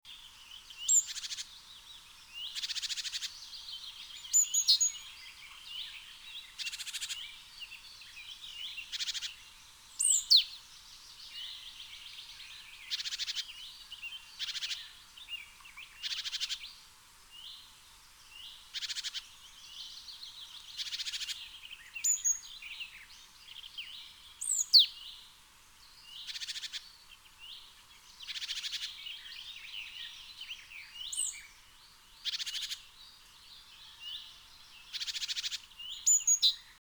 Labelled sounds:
Eurasian Blue Tit (Cyanistes caeruleus)
- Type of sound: call
- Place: Ekhammar, Hjo, Västergötland, Sweden
- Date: 2004-06-05